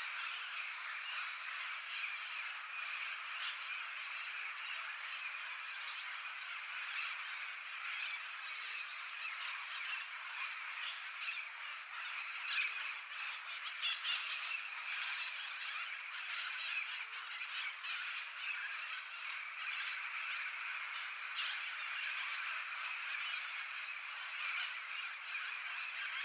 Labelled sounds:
Moss-backed Sparrow (Arremon dorbignii)
- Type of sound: song